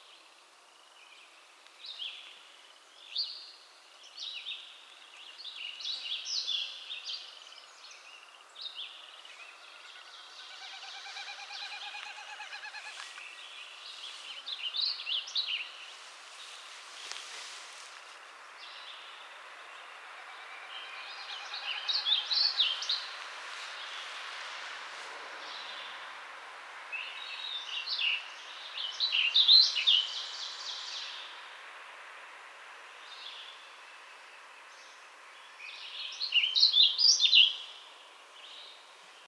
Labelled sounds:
Warbling Vireo (Vireo gilvus)
- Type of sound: song